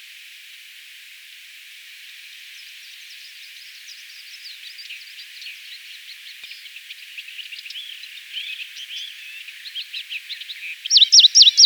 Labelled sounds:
Dusky Warbler (Phylloscopus fuscatus)
- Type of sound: song